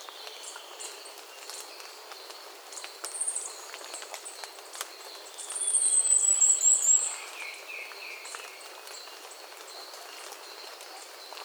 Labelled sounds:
Wedge-tailed Jery (Hartertula flavoviridis)
- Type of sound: song
- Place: Vohiparara trail, Ranomafana NP, Fianarantsoa Prov., Madagascar
- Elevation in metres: 1200
- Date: 2008-11-20 06:30
- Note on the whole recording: Agitated response to playback. Xanthomixis is loud near end of recording (more level series)